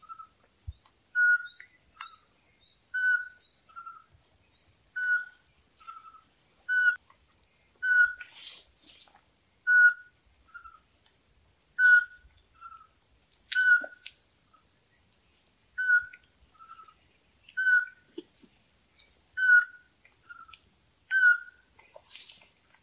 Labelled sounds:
Eurasian Pygmy Owl (Glaucidium passerinum)
- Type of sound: song
- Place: Saorge, Alpes-Maritimes, Provence-Alpes-Côte d'Azur, France
- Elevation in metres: 1400
- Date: 2021-05-19 18:04